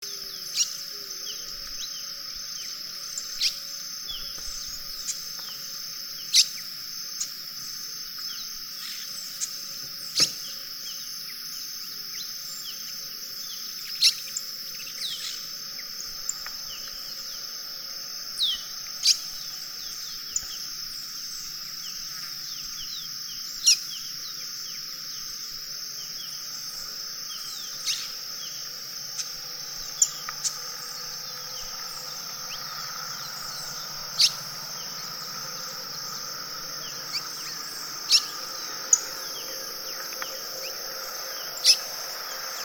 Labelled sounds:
Red-cowled Cardinal (Paroaria dominicana)
- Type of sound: call
- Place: Montanha, Espírito Santo, Brazil
- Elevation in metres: 190
- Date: 2018-03-01 07:00
- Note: FCF2408 - Fonoteca Casa da Floresta